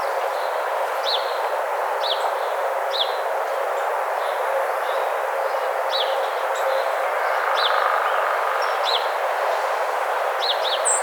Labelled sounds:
Hairy Woodpecker (Leuconotopicus villosus)
- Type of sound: drumming